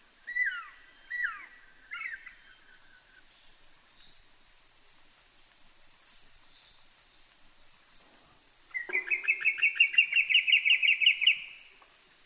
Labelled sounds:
Lawrence's Thrush (Turdus lawrencii)
- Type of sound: song